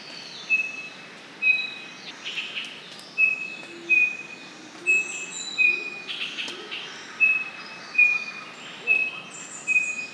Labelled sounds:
Grey-headed Robin (Heteromyias cinereifrons)